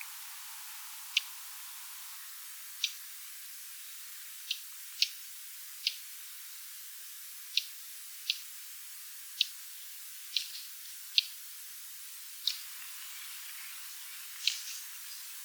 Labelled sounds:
Dusky Warbler (Phylloscopus fuscatus)
- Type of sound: alarm call, call
- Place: SYDSPISSEN, Tromsø, Troms og Finnmark, Norway
- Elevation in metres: 15
- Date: 2021-10-02 10:00